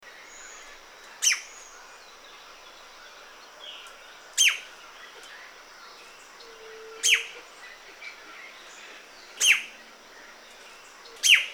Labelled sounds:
Sumichrast's Wren (Hylorchilus sumichrasti)
- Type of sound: call
- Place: south of Santa María Jacatepec, Oaxaca, Mexico
- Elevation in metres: 80
- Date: 2015-04-01 07:45